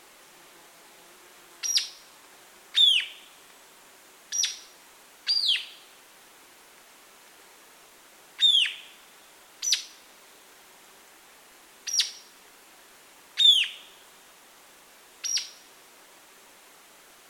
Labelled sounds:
White-capped Tanager (Sericossypha albocristata)
- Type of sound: song